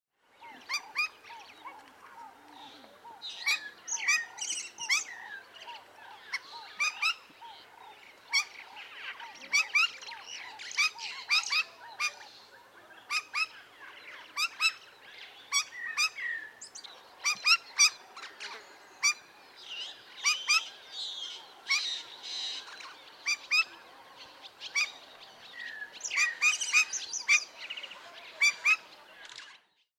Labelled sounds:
Northern White-crowned Shrike (Eurocephalus ruppelli)
- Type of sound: call
- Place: South of Yabello, Ethiopia
- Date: 2015-12-15 18:00